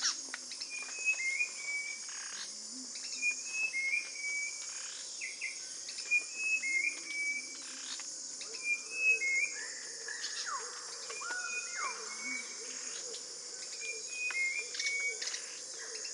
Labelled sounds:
Rusty Mouse-warbler (Origma murina)
- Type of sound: song